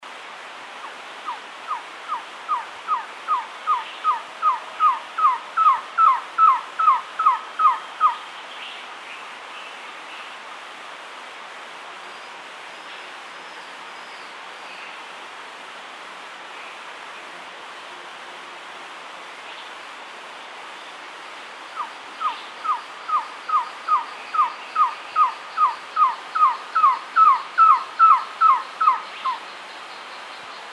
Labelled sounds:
Green-backed Trogon (Trogon viridis)
- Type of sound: song
- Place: Rio Piavú, Camburi, São Sebastião, São Paulo, Brazil
- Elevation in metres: 25
- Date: 1999-11-01 7:00